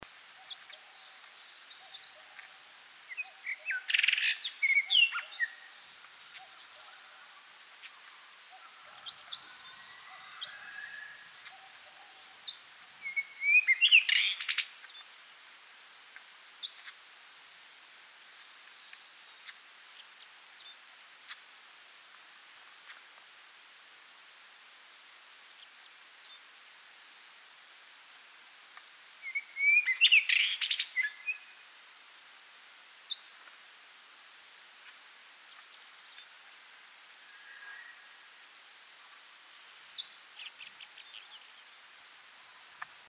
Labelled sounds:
Common Rock Thrush (Monticola saxatilis)
- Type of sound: song
- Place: Baga Bogt, Baruunbayan-Ulaan, Övörkhangai, Mongolia
- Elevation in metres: 2200
- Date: 2018-06-13 05:08